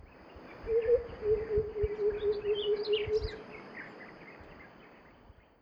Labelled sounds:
Blue-headed Coucal (Centropus monachus)
- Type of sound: song
- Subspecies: fischeri
- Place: Kibira Forest NP (Teza), Burundi
- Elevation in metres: 2200
- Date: 2019-07-14 12:45
- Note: Quite distant bird singing on edge of forest and tea plantation